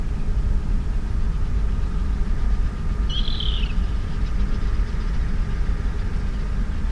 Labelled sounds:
Water Rail (Rallus aquaticus)
- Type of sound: nocturnal flight call
- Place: Nationalparkzentrum Wattenmeer (near Cuxhaven), Niedersachsen, Germany
- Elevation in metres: 10
- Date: 2024-03-14 00:00